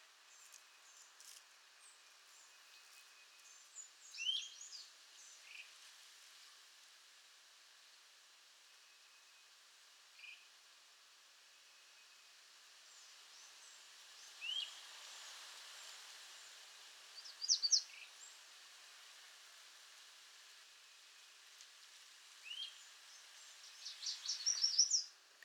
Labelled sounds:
American Yellow Warbler (Setophaga aestiva)
- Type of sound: song